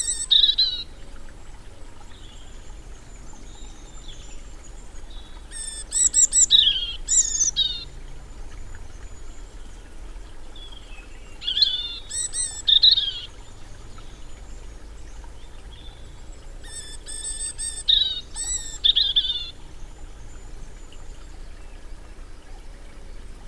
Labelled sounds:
European Robin (Erithacus rubecula)
- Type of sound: song